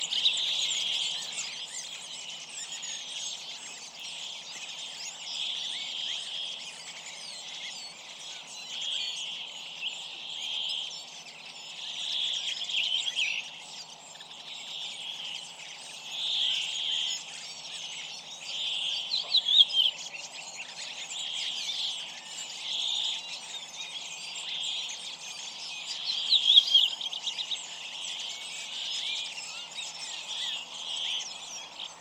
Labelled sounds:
Redwing (Turdus iliacus)
- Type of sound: call, song
- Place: Holmsund, Västerbottens län, Sweden
- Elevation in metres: 0
- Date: 2018-04-21 18:00